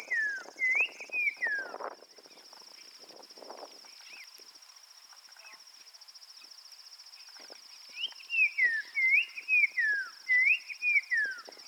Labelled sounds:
Black-crowned Tchagra (Tchagra senegalus)
- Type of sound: song
- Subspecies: armenus
- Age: adult
- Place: Loisaba, Laikipia County, Kenya
- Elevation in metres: 1700
- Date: 2020-11-03 12:56
- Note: Birds calling from bushes in open country of mixed bush and grass. Same bird as XC773899. Recording extracted from camera video. Amplified and high pass filters applied to reduce camera noise using Audacity